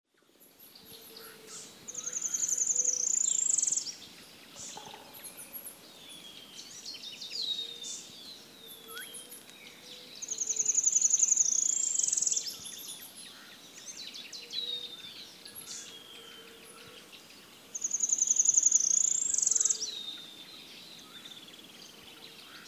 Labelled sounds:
Tropical Parula (Setophaga pitiayumi)
- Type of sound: song
- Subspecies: pacifica
- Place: Reserva Natural La Ceiba (Zapotillo - Loja) Cabeza de Toro, Ecuador
- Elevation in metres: 460
- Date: 2014-02-13 09:00